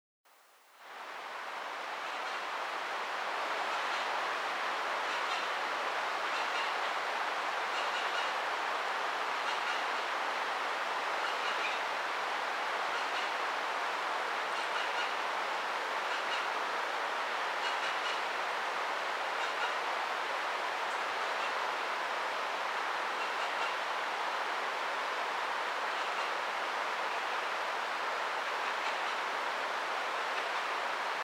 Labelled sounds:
Scaly-naped Amazon (Amazona mercenarius)
- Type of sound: call, young calls
- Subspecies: canipalliata
- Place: Reserva Acaime, vereda Quindio, Quindio, Colombia
- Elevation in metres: 2700
- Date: 1998-12-13 09:25